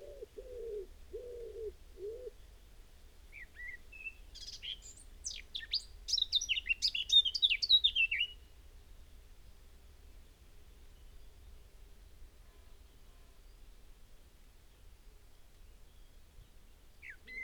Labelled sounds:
Eurasian Blackcap (Sylvia atricapilla)
- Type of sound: song